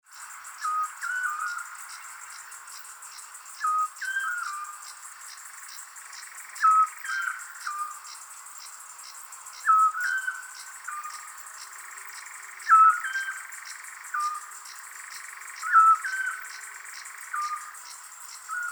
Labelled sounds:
Eurasian Scops Owl (Otus scops)
- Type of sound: song
- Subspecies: scops
- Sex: male
- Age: adult
- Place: Okrug Gornji, Općina Okrug, Splitsko-dalmatinska županija, Croatia
- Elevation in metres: 40
- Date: 2023-08-19 00:00